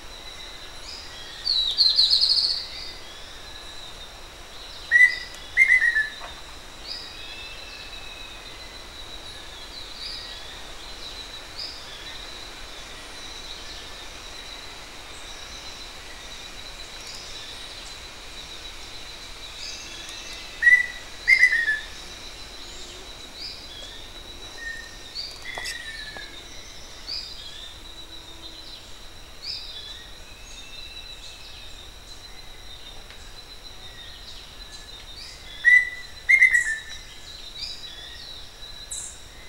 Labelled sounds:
Black-faced Antthrush (Formicarius analis)
- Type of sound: song